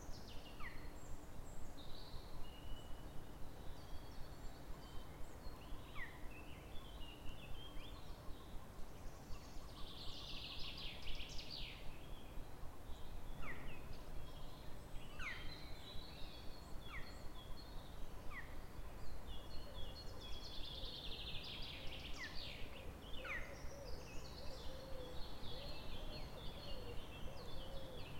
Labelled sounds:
Black Woodpecker (Dryocopus martius)